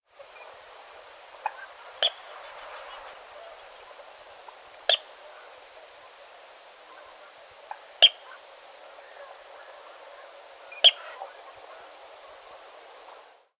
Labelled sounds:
Andean Coot (Fulica ardesiaca)
- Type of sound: call
- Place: Junin Lake, Junín, Peru
- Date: 2008-08-01 05:30
- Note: ID certainty 100%. (Archiv. tape 535 side A track 4 seq. A)